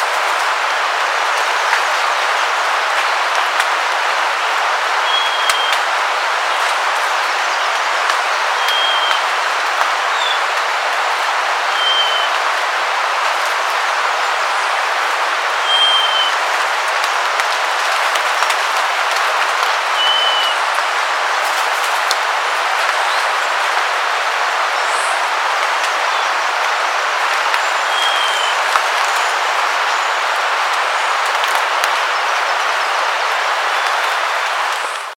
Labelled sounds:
Sickle-winged Guan (Chamaepetes goudotii)
- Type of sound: alarm notes